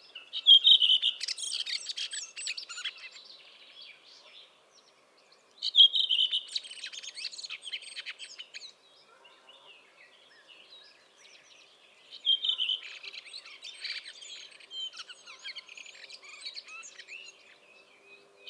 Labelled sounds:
Redwing (Turdus iliacus)
- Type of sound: song